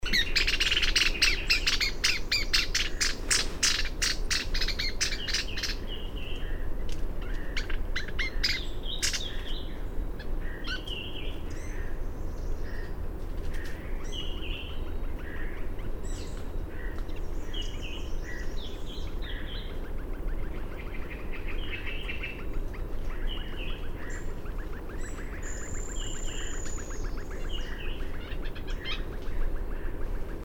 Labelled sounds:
Rufous-capped Spinetail (Synallaxis ruficapilla)
- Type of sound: call
- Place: Parque do Zizo, Sao Paulo state, Brazil
- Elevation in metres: 700
- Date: 2006-05-05 09:22